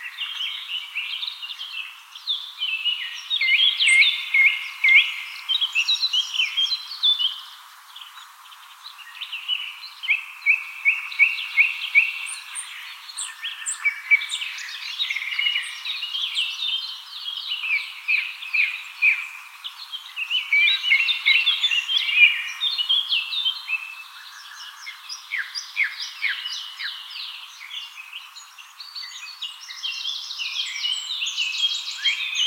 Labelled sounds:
Song Thrush (Turdus philomelos)
- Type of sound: song